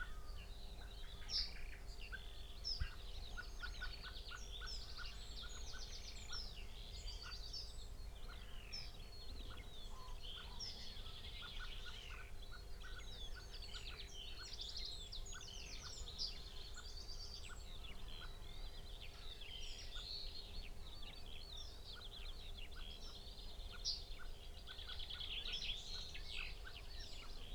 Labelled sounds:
Willow Warbler (Phylloscopus trochilus)